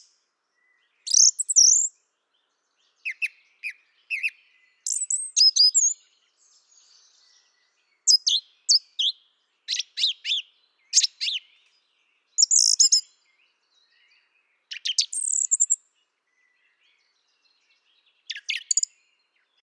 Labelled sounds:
Song Thrush (Turdus philomelos)
- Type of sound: song